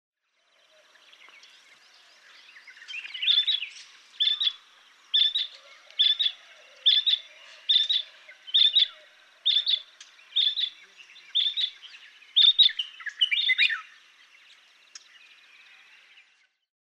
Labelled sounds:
Painted Bush Quail (Perdicula erythrorhyncha)